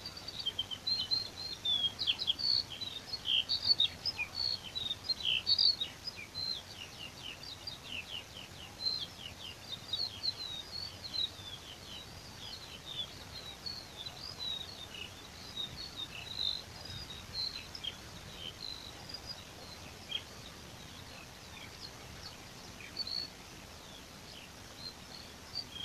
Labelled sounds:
Eurasian Skylark (Alauda arvensis)
- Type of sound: song